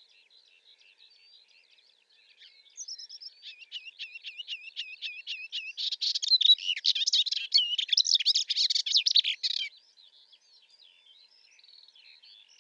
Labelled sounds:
Melodious Warbler (Hippolais polyglotta)
- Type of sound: song